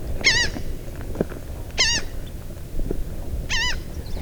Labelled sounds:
Laughing Gull (Leucophaeus atricilla)
- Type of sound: call, flight call
- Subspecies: megalopterus
- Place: Paredones, Ahome, Sinaloa, Mexico
- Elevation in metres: 0
- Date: 2020-06-15 08:00